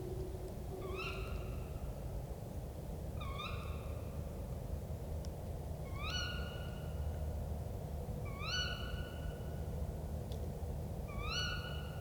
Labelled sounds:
Tawny Owl (Strix aluco)